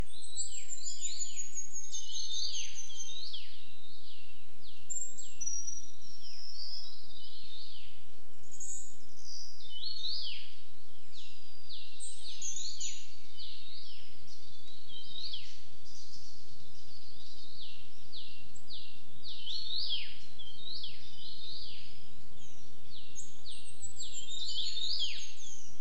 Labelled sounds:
Snowy-browed Flycatcher (Ficedula hyperythra)
- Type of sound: song
- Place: Wufeng Township, Hsinchu County, Taiwan
- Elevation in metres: 2100
- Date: 2021-03-11 06:27